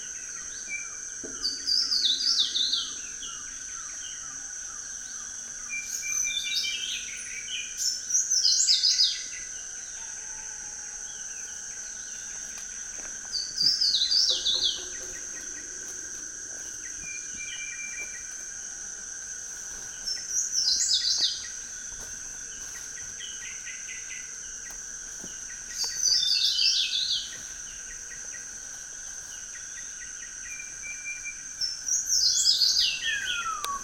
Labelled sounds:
Limestone Leaf Warbler (Phylloscopus calciatilis)
- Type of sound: song